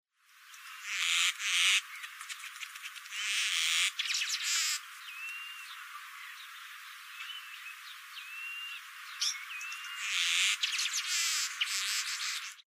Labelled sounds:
Vitelline Masked Weaver (Ploceus vitellinus)
- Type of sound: call, song
- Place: Magadi Road, Kenya
- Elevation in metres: 1500
- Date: 2012-02-03 12:00